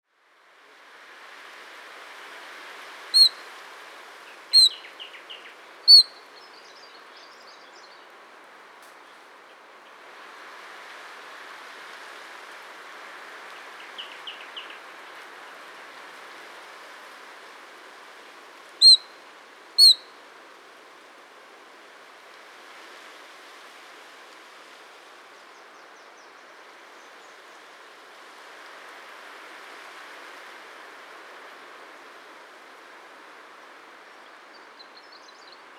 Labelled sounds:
Madagascar Sparrowhawk (Accipiter madagascariensis)
- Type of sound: alarm call
- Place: Spiny Forest, Mangily, Toliara, Madagascar
- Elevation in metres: 10
- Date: 2015-11-05 11:43
- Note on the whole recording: Bird alarm at nest